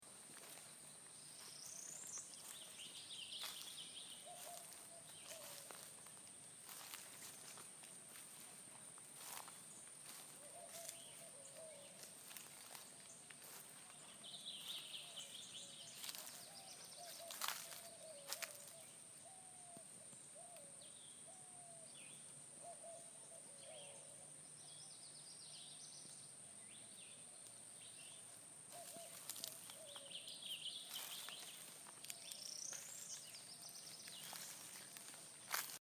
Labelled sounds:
Northern Parula (Setophaga americana)
- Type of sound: song
- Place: Palo Verde Ecological Reserve, Riverside County, California, United States
- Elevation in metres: 90
- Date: 2015-05-03 10:30